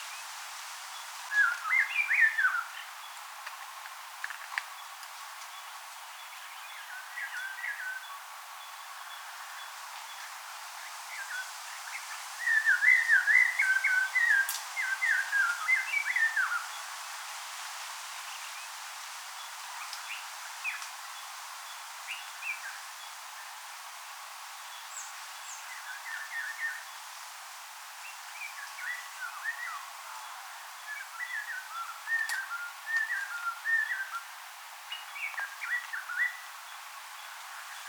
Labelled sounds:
Red-capped Robin-Chat (Cossypha natalensis)
- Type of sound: song
- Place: Jozani Forest NP, Kusini, Unguja South Region, Tanzania
- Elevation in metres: 20
- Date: 2021-01-20 09:52